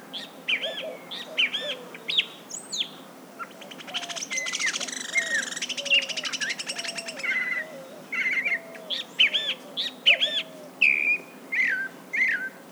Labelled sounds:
Ocellated Thrasher (Toxostoma ocellatum)
- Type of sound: song